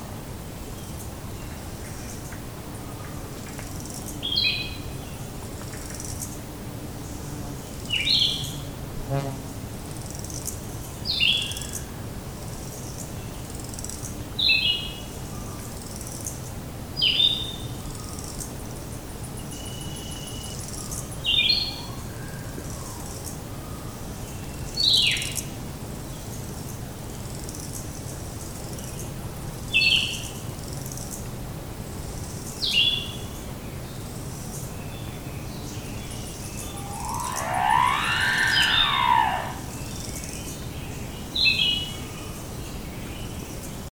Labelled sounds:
Andean Solitaire (Myadestes ralloides)
- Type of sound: song